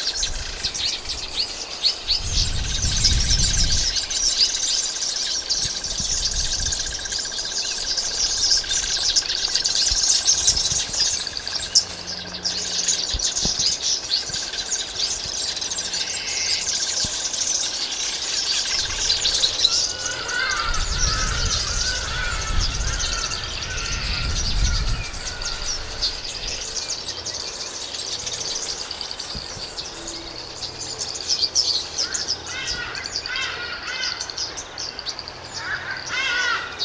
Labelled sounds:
Southern Red Bishop (Euplectes orix)
- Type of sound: call